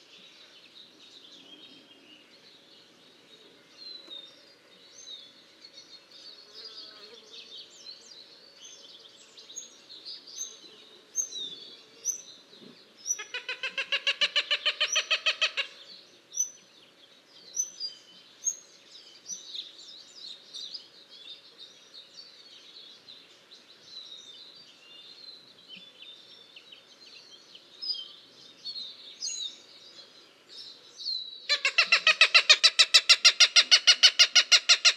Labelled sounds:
Cooper's Hawk (Accipiter cooperii)
- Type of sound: call